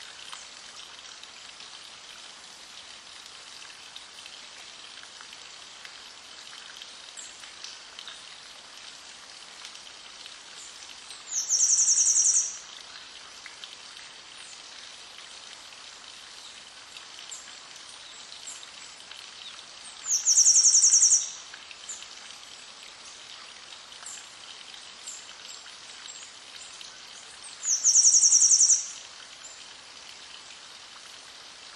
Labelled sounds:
Temminck's Seedeater (Sporophila falcirostris)
- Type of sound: song